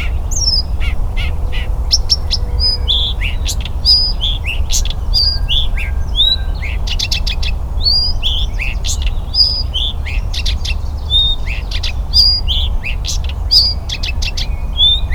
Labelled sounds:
Blyth's Reed Warbler (Acrocephalus dumetorum)
- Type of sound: song